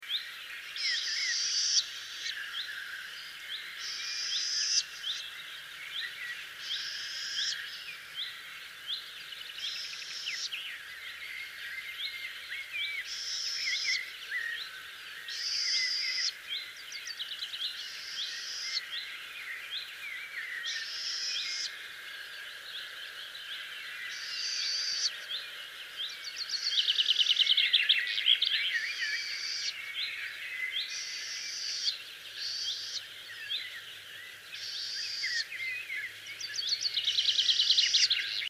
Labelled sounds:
Northern Hawk-Owl (Surnia ulula)
- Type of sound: call
- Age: nestling
- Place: Ryfors, Mullsjö, Småland, Sweden
- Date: 2006-05-29